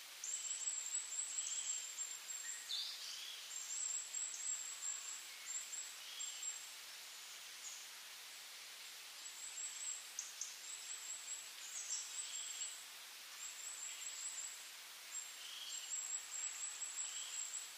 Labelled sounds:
Common Firecrest (Regulus ignicapilla)